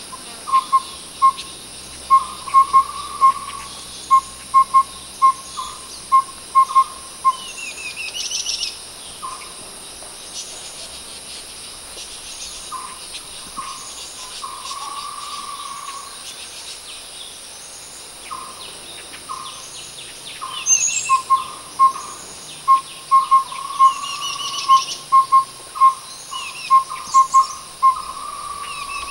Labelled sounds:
Collared Owlet (Taenioptynx brodiei)
- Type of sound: song
- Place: Fraser's Hill, Pahang, Malaysia
- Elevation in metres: 1200
- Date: 2013-09-12 08:00